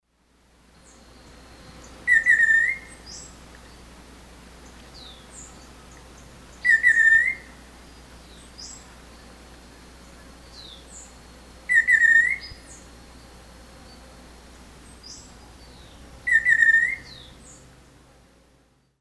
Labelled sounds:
Watkins's Antpitta (Grallaria watkinsi)
- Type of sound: call
- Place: Loja: W of San Juan de Pozul, Ecuador
- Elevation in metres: 1520